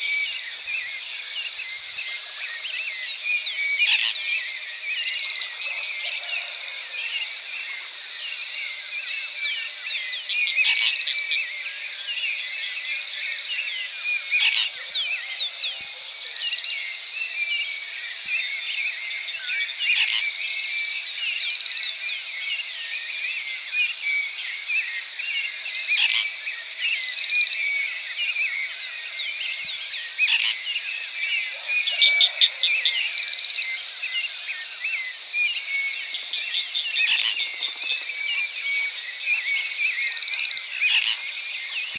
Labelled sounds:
Small-headed Elaenia (Elaenia sordida)
- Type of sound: dawn song